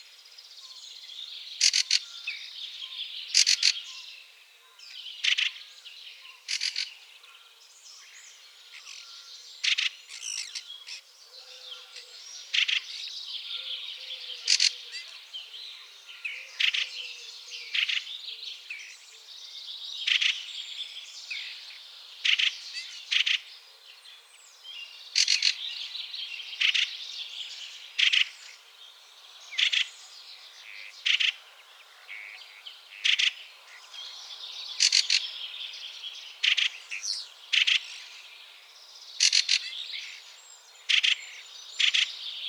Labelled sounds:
Fieldfare (Turdus pilaris)